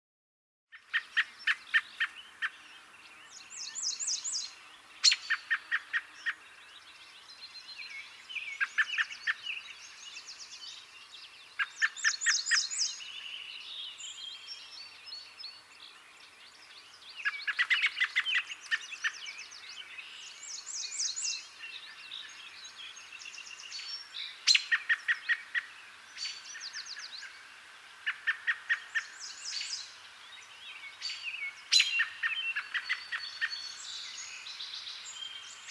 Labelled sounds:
American Robin (Turdus migratorius)
- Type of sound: call, song
- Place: Springfield Nature Area, Vermont, United States
- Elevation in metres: 160
- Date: 2012-05-13 09:59